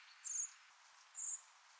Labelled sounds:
Common Blackbird (Turdus merula)
- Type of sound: flight call
- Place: Underhill Farm, Peak National Park, Staffordshire, England, United Kingdom
- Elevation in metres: 340
- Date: 2017-12-02 17:00
- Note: Long Interval shortened for clarity - two individuals